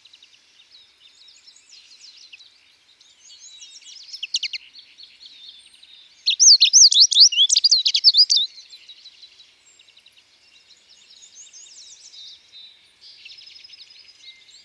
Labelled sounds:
American Goldfinch (Spinus tristis)